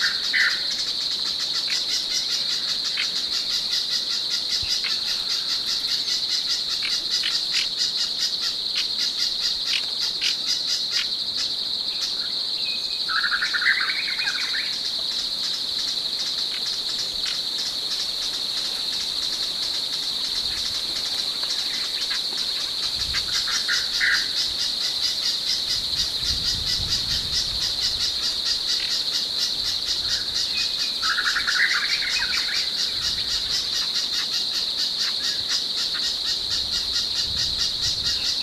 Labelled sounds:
Tanzanian Illadopsis (Illadopsis distans)